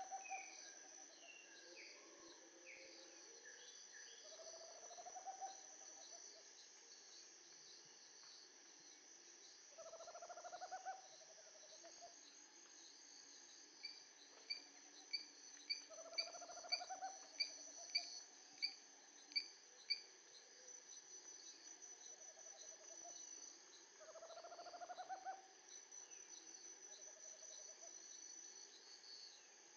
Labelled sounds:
Tropical Screech Owl (Megascops choliba)
- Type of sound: song